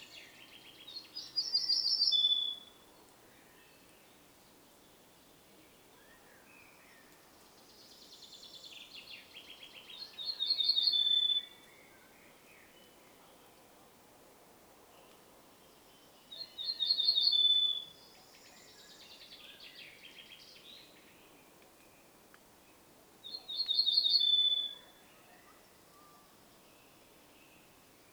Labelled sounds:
Ortolan Bunting (Emberiza hortulana)
- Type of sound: song